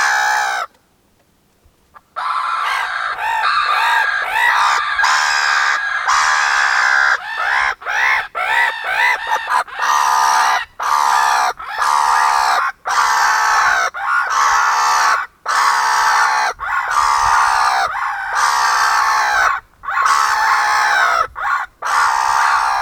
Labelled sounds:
Black-headed Gull (Chroicocephalus ridibundus)